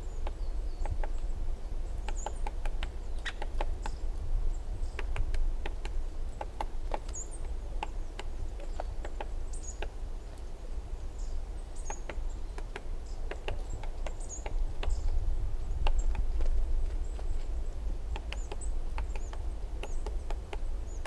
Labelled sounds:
Great Spotted Woodpecker (Dendrocopos major)